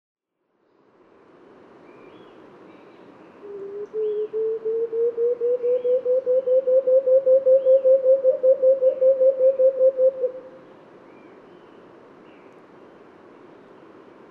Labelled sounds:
Chestnut-throated Huet-huet (Pteroptochos castaneus)
- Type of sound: song
- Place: Reserva Nacional Altos de Lircay, VII Región, Chile
- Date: 2018-12-01 07:00